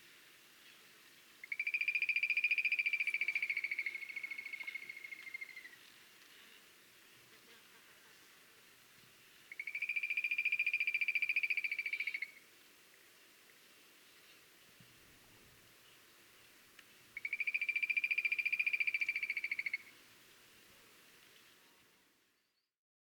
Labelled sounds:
Olive-crowned Crescentchest (Melanopareia maximiliani)
- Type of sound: song